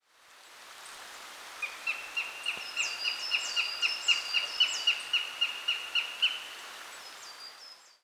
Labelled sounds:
Japanese Sparrowhawk (Accipiter gularis)
- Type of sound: call
- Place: Khinganskiy Zapovednik, Russian Federation
- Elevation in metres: 170
- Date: 2017-05-11 08:30
- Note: Close to the nest